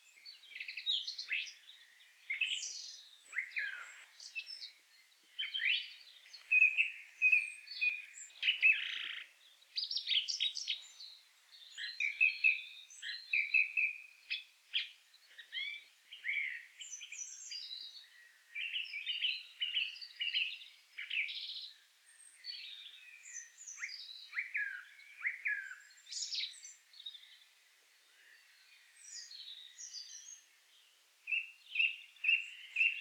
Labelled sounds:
Song Thrush (Turdus philomelos)
- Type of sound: dawn song, song
- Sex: male
- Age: adult
- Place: Hagenheimer Wald, Hofstetten, Landsberg (near Pürgen), Oberbayern, Bayern, Germany
- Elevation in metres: 700
- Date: 2018-05-26 04:38
- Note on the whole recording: just after the Robin and the foxes a Song Thrush still in darkness starts singing very near and clear, before it flies into the background. Cut of a long dawn recording (XC694603 and XC694605)